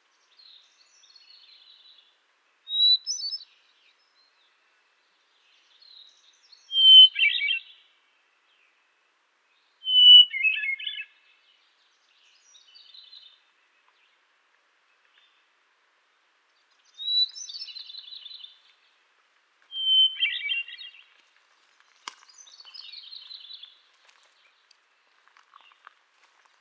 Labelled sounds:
Hermit Thrush (Catharus guttatus)
- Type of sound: song